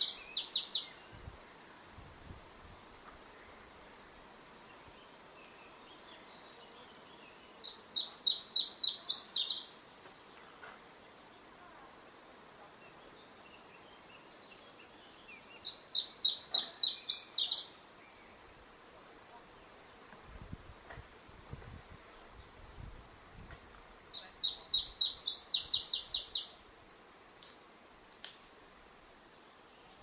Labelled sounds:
Iberian Chiffchaff (Phylloscopus ibericus)
- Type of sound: song